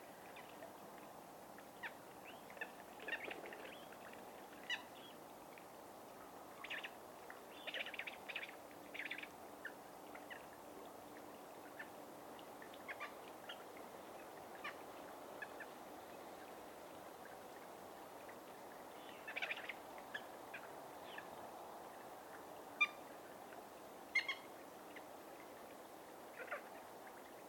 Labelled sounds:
Black-tailed Godwit (Limosa limosa)
- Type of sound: call